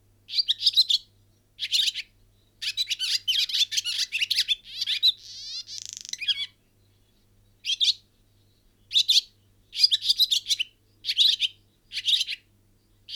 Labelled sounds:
Barn Swallow (Hirundo rustica)
- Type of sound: song